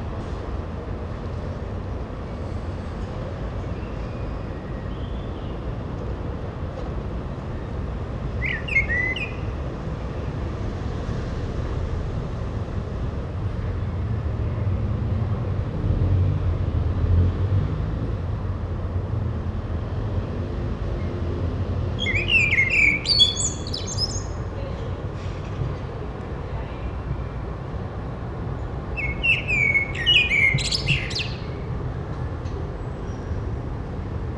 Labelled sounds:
Common Blackbird (Turdus merula)
- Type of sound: song